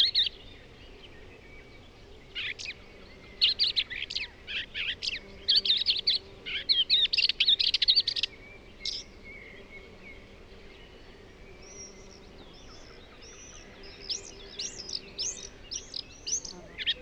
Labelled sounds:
Red-backed Shrike (Lanius collurio)
- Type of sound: song